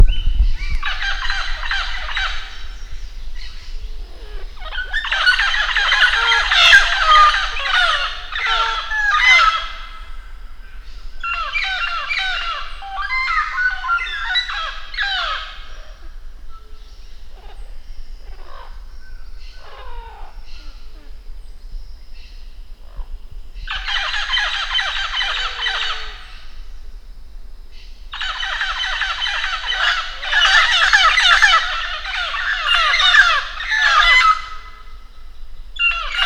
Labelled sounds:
Southern Mealy Amazon (Amazona farinosa)
- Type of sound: song
- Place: Macarani, Bahia, Brazil
- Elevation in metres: 320
- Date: 2016-10-01 07:00